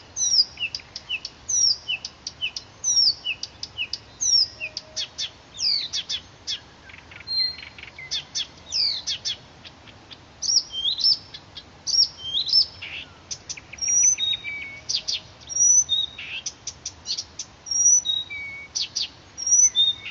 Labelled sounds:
Blyth's Reed Warbler (Acrocephalus dumetorum)
- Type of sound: song